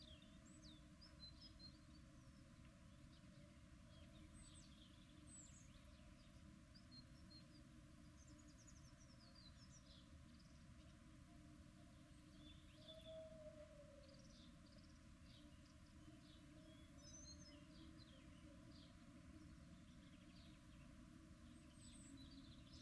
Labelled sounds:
Song Thrush (Turdus philomelos)
- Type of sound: song